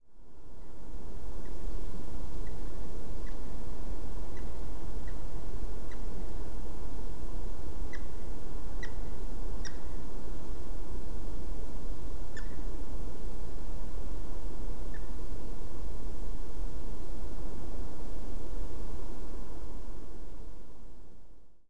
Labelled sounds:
Grey-headed Woodpecker (Picus canus)
- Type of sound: call
- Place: Hällögern; Västerbotten, Sweden
- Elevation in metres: 0
- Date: 2022-10-24 07:00